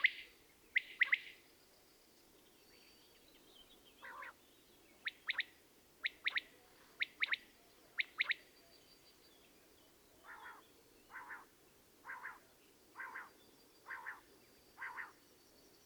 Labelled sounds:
Common Quail (Coturnix coturnix)